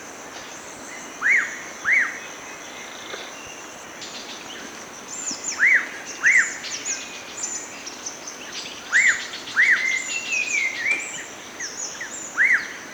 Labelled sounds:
Hooded Pitta (Pitta sordida)
- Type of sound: song
- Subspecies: palawanensis
- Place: Iwahig, Palawan, Philippines
- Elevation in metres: 20
- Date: 1985-04-07 07:15